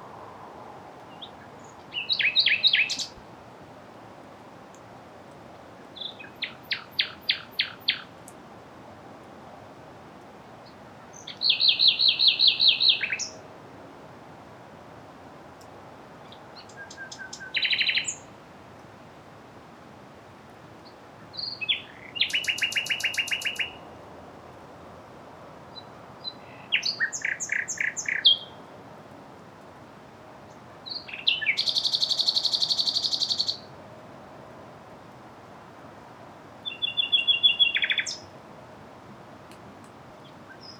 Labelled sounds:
Common Nightingale (Luscinia megarhynchos)
- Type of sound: song